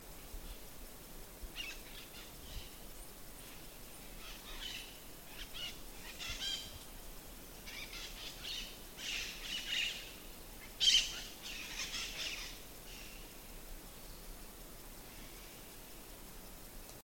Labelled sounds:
Scarlet-fronted Parakeet (Psittacara wagleri)
- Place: Buritica. Cauca canyon. Antioquia, Colombia
- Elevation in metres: 450
- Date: 2009-06-27 6:20